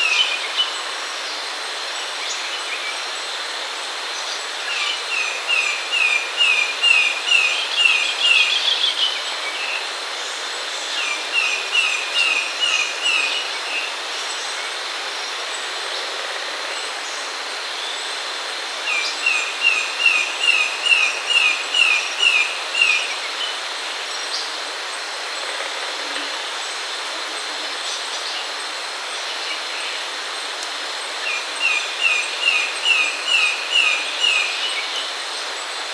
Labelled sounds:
Checker-throated Woodpecker (Chrysophlegma mentale)
- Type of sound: song